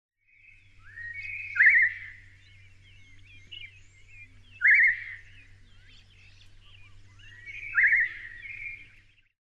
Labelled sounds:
Black-headed Gonolek (Laniarius erythrogaster)